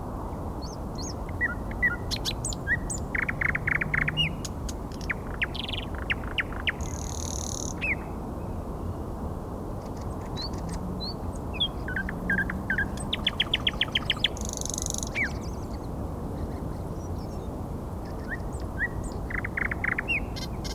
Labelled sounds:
Thrush Nightingale (Luscinia luscinia)
- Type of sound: song